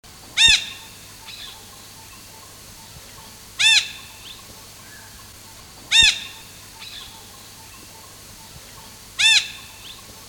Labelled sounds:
Red-breasted Parakeet (Psittacula alexandri)
- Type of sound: call
- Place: Chitwan (near Bharatpur), Narayani, Central Development Region, Nepal
- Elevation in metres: 190
- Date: 1987-01-11 12:45
- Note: One perched high up in trees